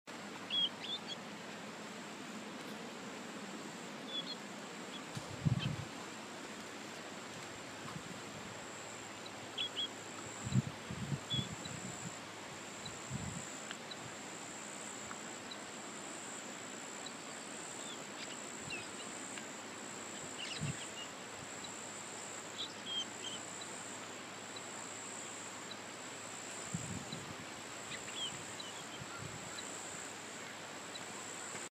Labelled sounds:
Yellow Chat (Epthianura crocea)
- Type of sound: alarm call, call
- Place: Roebuck Plains Station, Western Australia, Australia
- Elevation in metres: 10
- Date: 2015-04-29 07:36